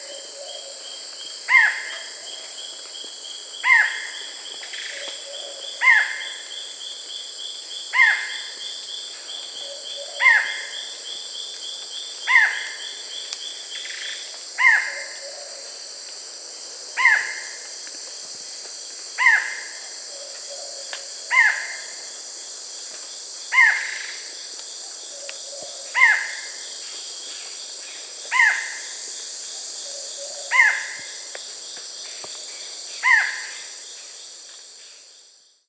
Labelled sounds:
Barred Forest Falcon (Micrastur ruficollis)
- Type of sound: call